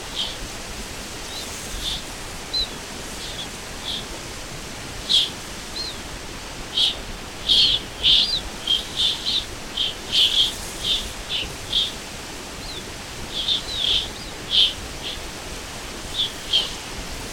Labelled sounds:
Torrent Duck (Merganetta armata)
- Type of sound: call